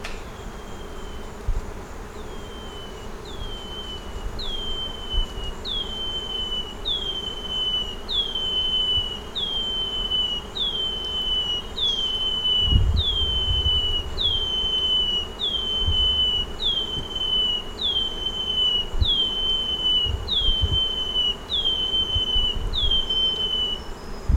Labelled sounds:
Brown-headed Greenlet (Hylophilus brunneiceps)
- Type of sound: song
- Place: Novo Airão, Novo Airão, Amazonas, Brazil
- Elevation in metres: 30
- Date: 2016-05-14 08:00